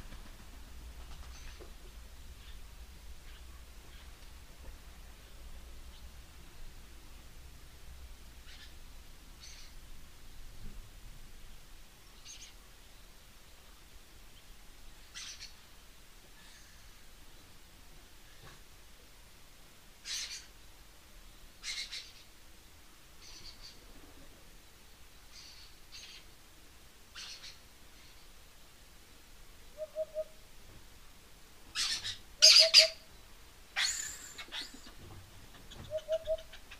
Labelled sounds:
Lesser Kestrel (Falco naumanni)